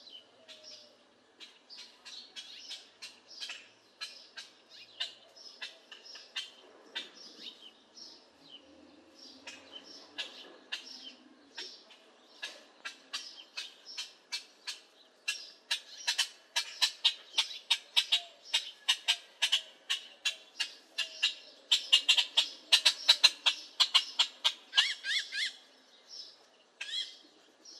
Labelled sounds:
Great-tailed Grackle (Quiscalus mexicanus)